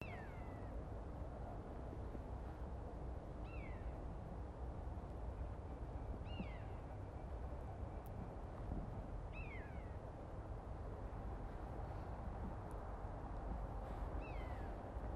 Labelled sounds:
Common Buzzard (Buteo buteo)
- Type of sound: call
- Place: Mykolaiv, Mykolaivs'kyi district, L'vivs'ka oblast, Ukraine
- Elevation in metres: 280
- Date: 2022-12-15 11:00